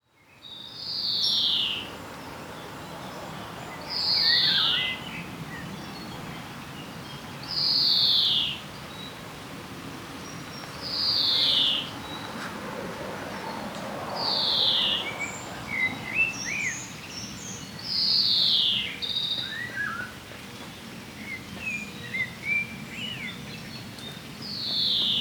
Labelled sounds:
European Greenfinch (Chloris chloris)
- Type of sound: song
- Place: Ribeira da Assêca - Ponte São Domingos, Tavira, Faro, Portugal
- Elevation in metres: 10
- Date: 2022-05-08 09:34